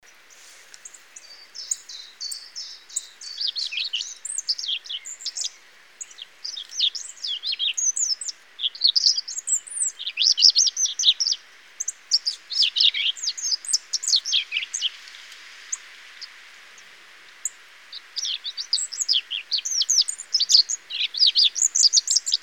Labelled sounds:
Little Bunting (Emberiza pusilla)
- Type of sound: subsong
- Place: Pompje, Oudenburg, Belgium
- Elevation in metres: 0
- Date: 2022-04-14